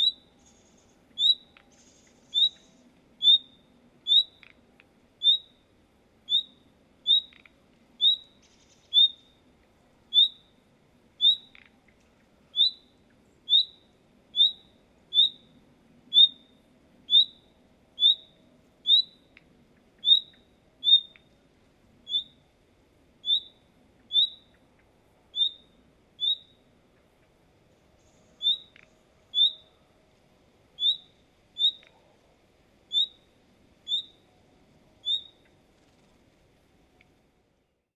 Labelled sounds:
Common Nightingale (Luscinia megarhynchos)
- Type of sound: call